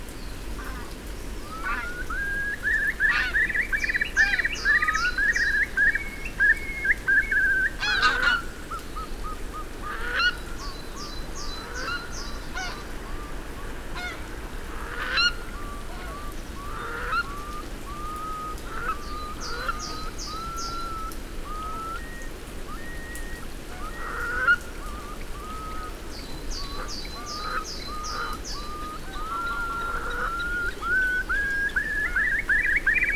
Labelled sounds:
Eurasian Curlew (Numenius arquata)
- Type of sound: call, song
- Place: Dervaig, Argyll and Bute, Scotland, United Kingdom
- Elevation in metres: 0
- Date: 2013-04-14 05:16
- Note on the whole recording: Curlew song and calls ... not filtered ... parabolic ... wind and rain ... and more rain